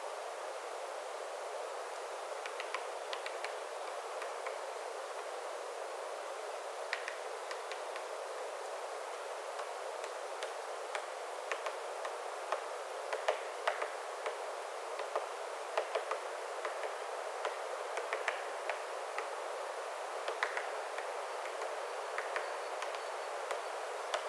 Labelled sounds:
Great Spotted Woodpecker (Dendrocopos major)
- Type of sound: wood knocking